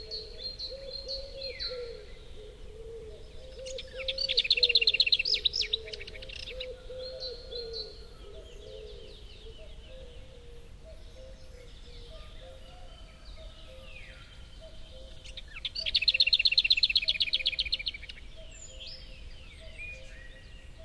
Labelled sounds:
Lesser Whitethroat (Curruca curruca)
- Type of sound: song